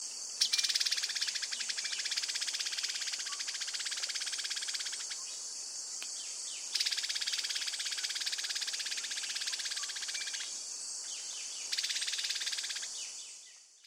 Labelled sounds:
Yellow-lored Bristlebill (Bleda notatus)
- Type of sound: call
- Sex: male
- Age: adult
- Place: Mikongo, Lope, Ogooué-Ivindo, Gabon
- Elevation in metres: 420
- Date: 2024-02-12 16:00